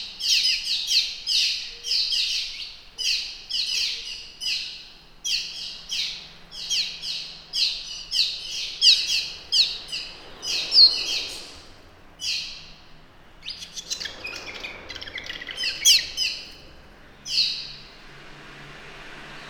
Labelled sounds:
Cave Swallow (Petrochelidon fulva)